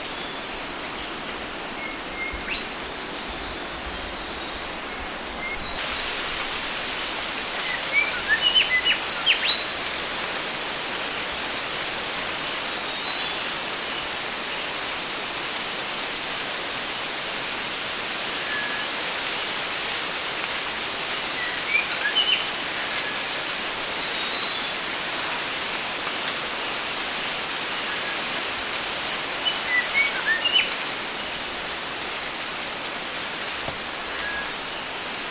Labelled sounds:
Sulphur-vented Whistler (Pachycephala sulfuriventer)
- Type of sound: song
- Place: Gunung Ambang, Sulawesi, Indonesia
- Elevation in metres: 1300
- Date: 2013-09-24 10:00